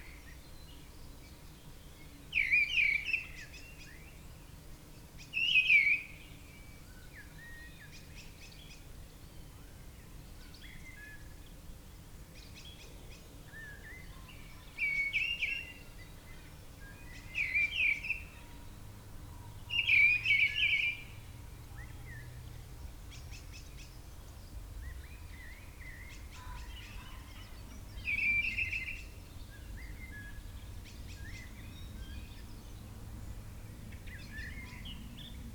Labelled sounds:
Mistle Thrush (Turdus viscivorus)
- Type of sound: song